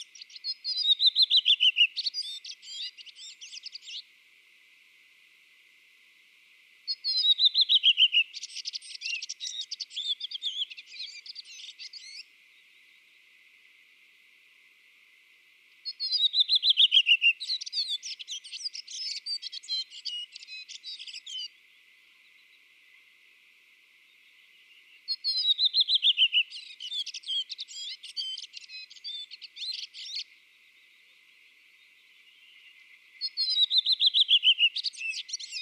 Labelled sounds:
Redwing (Turdus iliacus)
- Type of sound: song